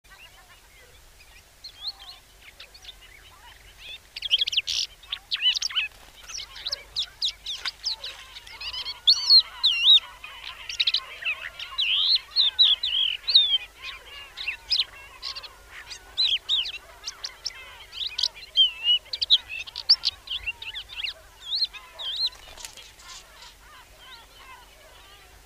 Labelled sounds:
Crested Lark (Galerida cristata)
- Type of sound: song
- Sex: male
- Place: salinas de bonanza, sanlúcar de barrameda, cádiz, andalucía, Spain
- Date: 2016-08-07
- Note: Un macho posado en el suelo canta realizando diversas imitaciones. Grabado por audiotrampeo en una tabla de cristalización de salinas